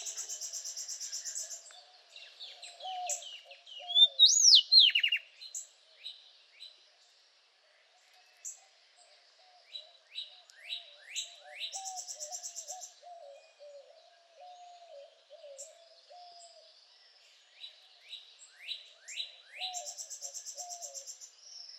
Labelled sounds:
Northern Cardinal (Cardinalis cardinalis)